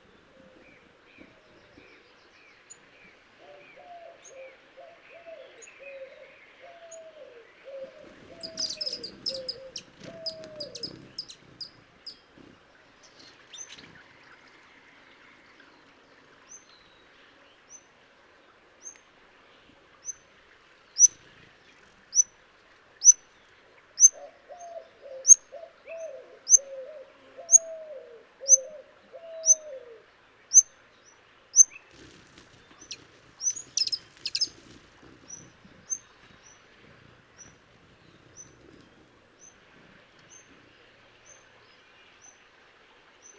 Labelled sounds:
Blue-throated Mountaingem (Lampornis clemenciae)